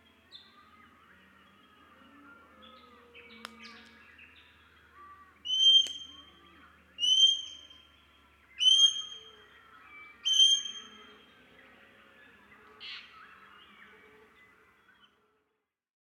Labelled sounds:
Australian King Parrot (Alisterus scapularis)